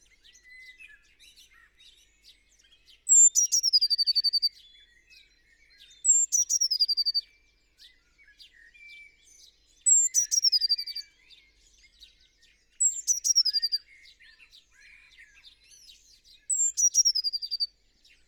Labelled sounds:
Eurasian Blue Tit (Cyanistes caeruleus)